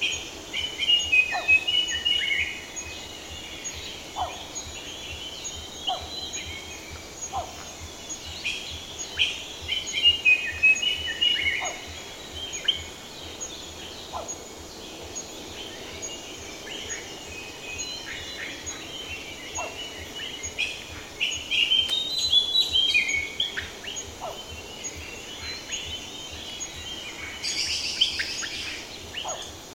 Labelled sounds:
Visayan Bulbul (Hypsipetes guimarasensis)
- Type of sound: song